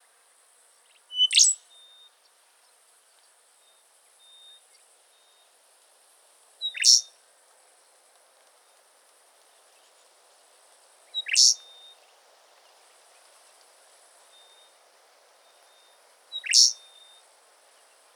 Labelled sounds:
Rufous Songlark (Cincloramphus mathewsi)
- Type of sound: song
- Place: Yathong Nature Reserve, Eastern Boundary, New South Wales, Australia
- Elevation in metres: 190
- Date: 2021-10-06 09:00